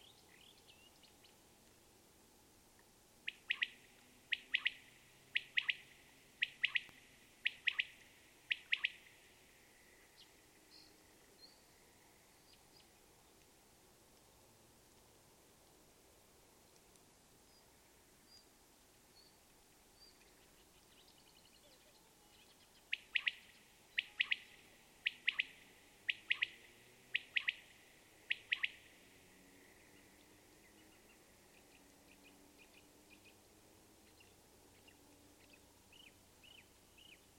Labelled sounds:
Common Quail (Coturnix coturnix)
- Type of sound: song